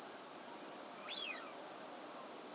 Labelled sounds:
Eurasian Wigeon (Mareca penelope)
- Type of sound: call, flight call, nocturnal flight call
- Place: Knott End-on-Sea, Fylde, Lancashire, England, United Kingdom
- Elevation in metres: 0
- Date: 2019-03-21 23:57